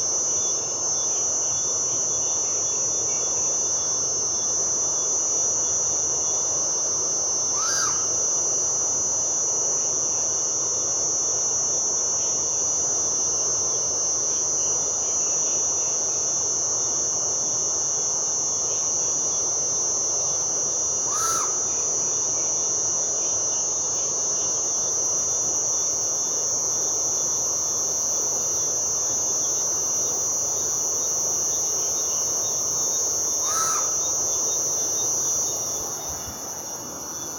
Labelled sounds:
Spectacled Owl (Pulsatrix perspicillata)
- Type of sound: call